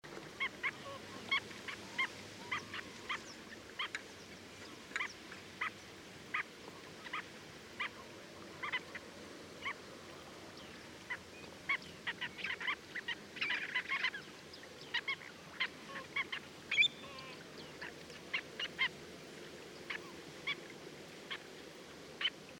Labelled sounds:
Black-tailed Godwit (Limosa limosa)
- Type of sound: call
- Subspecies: islandica
- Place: Maldon District (near Tolleshunt D'Arcy), Essex, England, United Kingdom
- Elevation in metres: 10
- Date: 2017-09-02 20:00